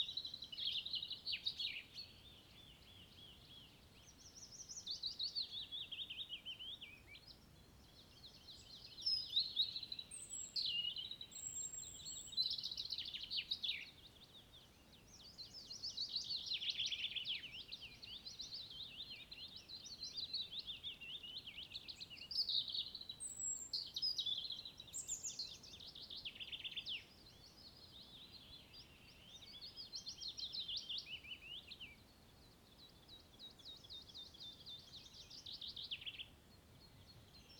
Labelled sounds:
European Robin (Erithacus rubecula)
- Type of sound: song